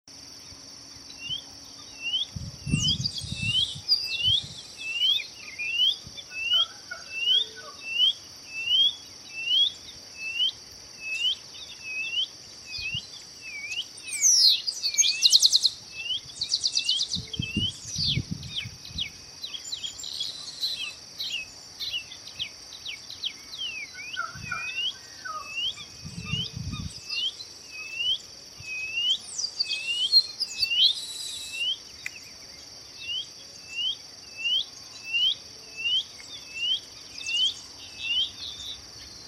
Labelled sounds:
White-bellied Seedeater (Sporophila leucoptera)
- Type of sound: song
- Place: Piscicultura - Goiânia, Goiânia, Goiás, Brazil
- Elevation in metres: 700
- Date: 2017-12-22 07:30